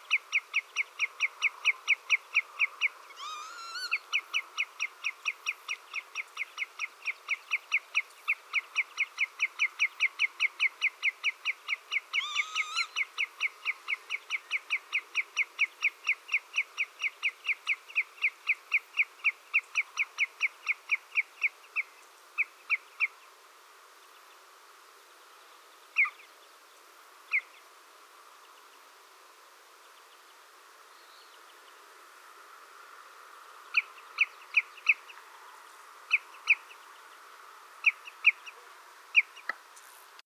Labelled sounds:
Common Greenshank (Tringa nebularia)
- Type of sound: call